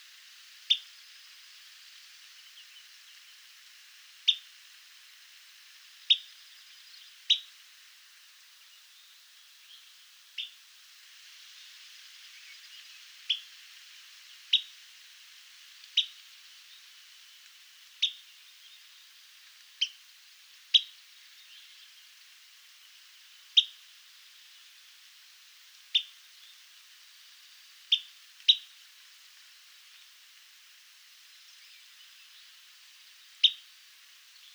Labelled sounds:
Alder Flycatcher (Empidonax alnorum)